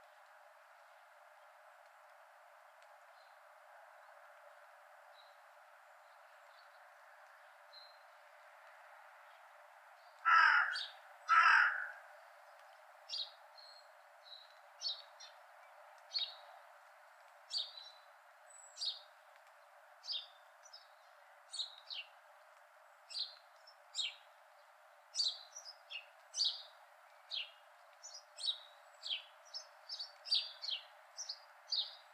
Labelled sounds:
Eurasian Tree Sparrow (Passer montanus)